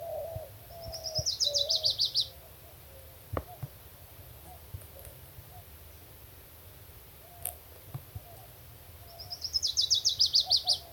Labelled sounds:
Lucy's Warbler (Leiothlypis luciae)
- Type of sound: song
- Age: adult
- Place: Ehrenberg, La Paz County, Arizona, United States
- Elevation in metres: 70
- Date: 2020-06-04 07:00
- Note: Adult bird singing in mesquite tree. Recording unmodified